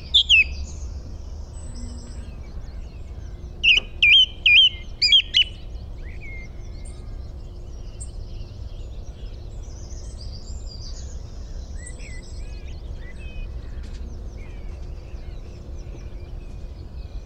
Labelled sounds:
Song Thrush (Turdus philomelos)
- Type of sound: song